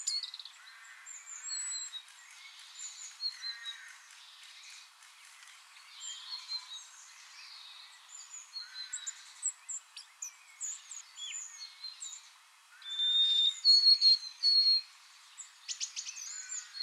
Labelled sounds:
White-throated Sparrow (Zonotrichia albicollis)
- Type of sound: song